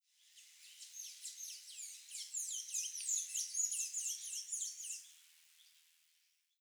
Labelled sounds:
Blue-grey Tanager (Thraupis episcopus)
- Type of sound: song
- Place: Santa Ana, Provincia de San José (United World College Costa Rica), Costa Rica
- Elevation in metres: 900
- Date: 2017-03-24 06:00
- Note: older recording and therefore I am unaware of the conditions or details used to make it - posted primarily for identification of species found at that location